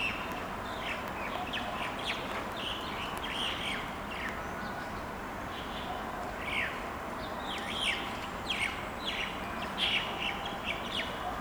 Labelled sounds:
Crested Myna (Acridotheres cristatellus)